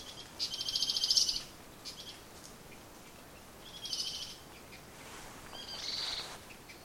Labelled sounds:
Yunnan Fulvetta (Alcippe fratercula)
- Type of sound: call
- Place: Doi Inthanon National Park, KM 37.5, Thailand
- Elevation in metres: 1700
- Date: 2013-11-27 12:00